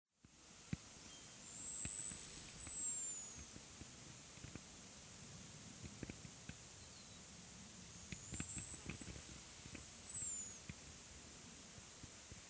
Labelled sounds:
Costa's Hummingbird (Calypte costae)
- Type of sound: flight display
- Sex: male
- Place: Near confluence of Salt & Verde Rivers, Maricopa County, Arizona, United States
- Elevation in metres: 400
- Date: 2009-03-25 18:14
- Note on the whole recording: Male diving from a height of 50-60 ft. Calls notes from female in background